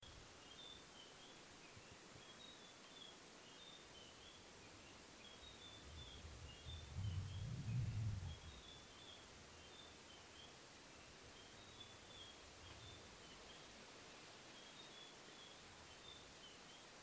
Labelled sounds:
Yellow-legged Flyrobin (Kempiella griseoceps)
- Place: Kutini-Payamu (Iron Range) National Park (CYPAL) (near Portland Road), Cook Shire, Queensland, Australia
- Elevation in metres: 20
- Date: 2022-09-21 07:00